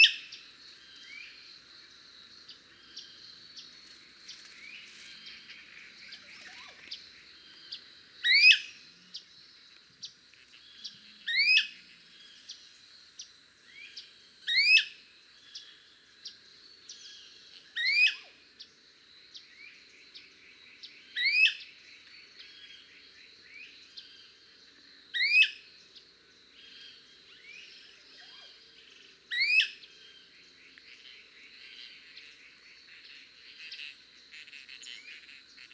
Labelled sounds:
Great Crested Flycatcher (Myiarchus crinitus)
- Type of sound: call